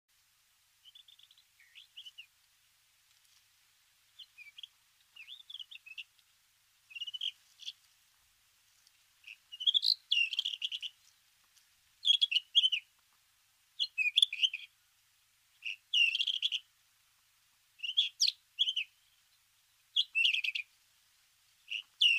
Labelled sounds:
Rufous-tailed Scrub Robin (Cercotrichas galactotes)
- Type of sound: song
- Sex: male
- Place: bollullos par del condado, huelva, andalucía, Spain
- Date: 2016-06-25
- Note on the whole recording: Parte 3 de 4. Sesión de canto del macho primero grabado en la zona. Posado en un naranjo entre viñas. Grabado en una zona de secano donde se mezclan viñedos y olivares